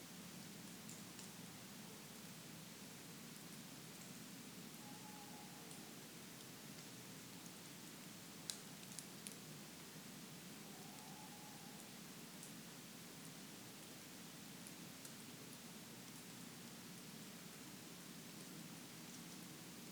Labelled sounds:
Tawny Owl (Strix aluco)
- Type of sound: song